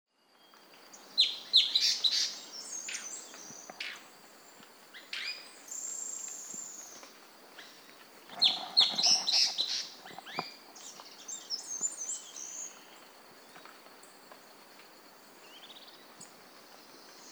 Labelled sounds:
Streak-headed Antbird (Drymophila striaticeps)
- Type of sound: call, song
- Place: RE Cerro Plateado (west border) - Cordillera del Cóndor, Ecuador
- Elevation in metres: 2000
- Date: 2016-09-05 08:30